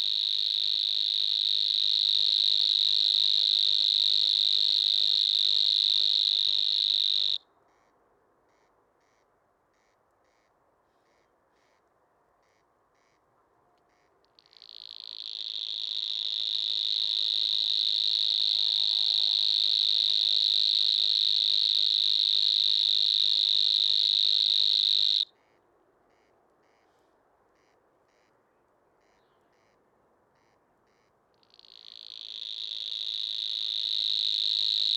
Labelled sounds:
Savi's Warbler (Locustella luscinioides)
- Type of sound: song